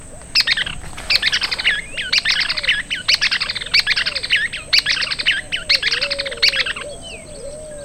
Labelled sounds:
Lesser Wagtail-Tyrant (Stigmatura napensis)
- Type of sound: song
- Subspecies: napensis
- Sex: female, male
- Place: Manaus, Amazonas, Brazil
- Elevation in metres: 10
- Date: 2016-10-19 07:30